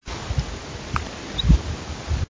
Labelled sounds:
Rusty-backed Monjita (Neoxolmis rubetra)
- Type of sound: alarm call
- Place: Puerto Madryn, Chubut, Argentina
- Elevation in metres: 40
- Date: 2020-11-13 10:00
- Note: After recording this sound the bird was repeating every 30/40 seconds, I found a nest with 3 eggs